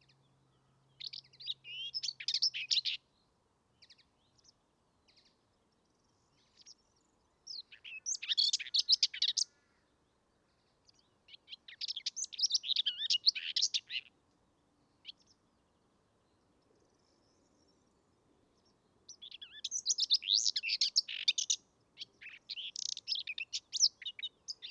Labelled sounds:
Common Whitethroat (Curruca communis)
- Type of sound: song